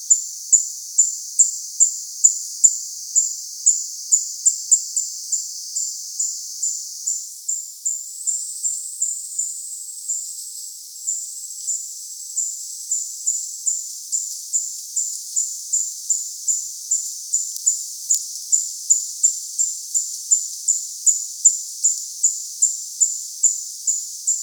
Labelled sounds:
Pemba Sunbird (Cinnyris pembae)
- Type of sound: call
- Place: Pemba North, Ngezi Forest edge, Tanzania
- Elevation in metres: 35
- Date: 2021-01-15 07:00